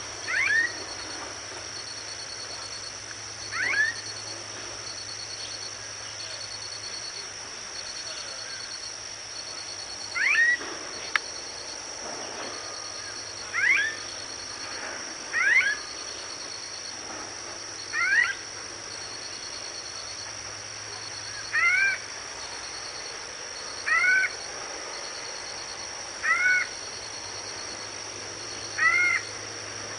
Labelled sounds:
Variable Antshrike (Thamnophilus caerulescens)
- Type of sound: call
- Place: Vidal Ramos, Santa Catarina, Brazil
- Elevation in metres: 400
- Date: 2012-01-26 09:25